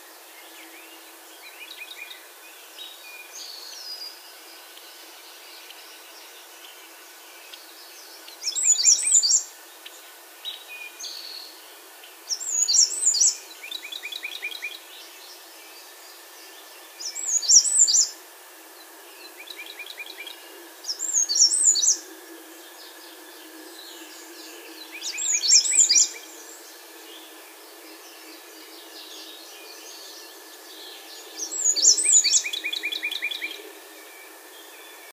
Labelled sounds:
American Redstart (Setophaga ruticilla)